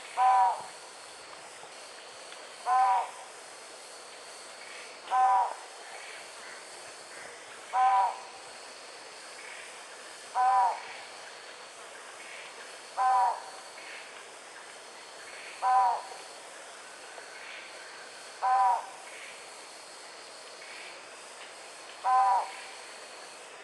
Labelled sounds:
Broad-billed Motmot (Electron platyrhynchum)